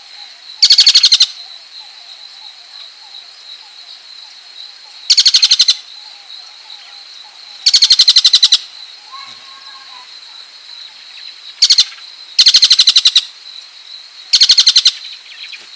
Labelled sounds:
Grey-headed Kingfisher (Halcyon leucocephala)
- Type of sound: call